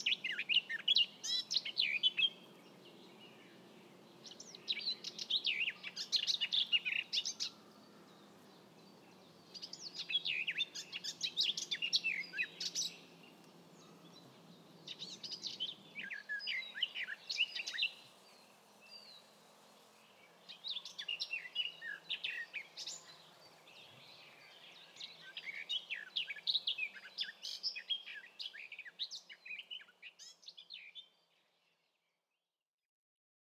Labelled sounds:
Garden Warbler (Sylvia borin)